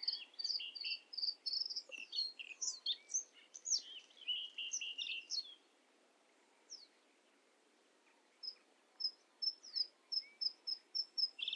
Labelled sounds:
Bluethroat (Luscinia svecica)
- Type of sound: song